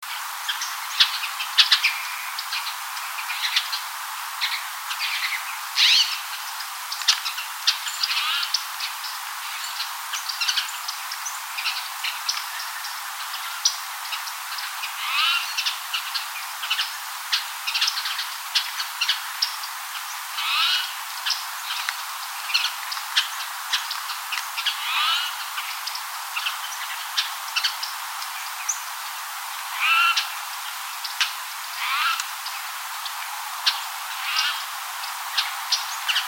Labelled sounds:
Western Bluebird (Sialia mexicana)
- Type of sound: call
- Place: William Finley NWR, Intertie Loop, Benton County, Oregon, United States
- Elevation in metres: 110
- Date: 2018-12-30 12:02